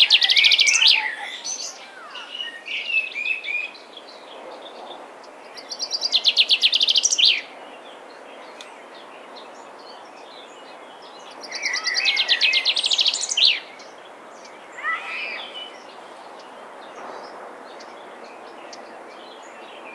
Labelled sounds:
Common Chaffinch (Fringilla coelebs)
- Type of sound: song